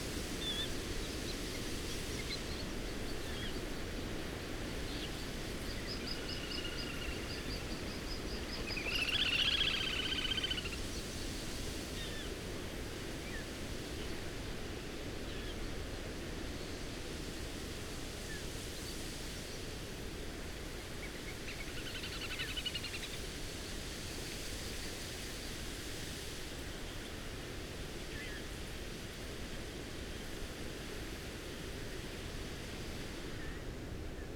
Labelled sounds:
Little Grebe (Tachybaptus ruficollis)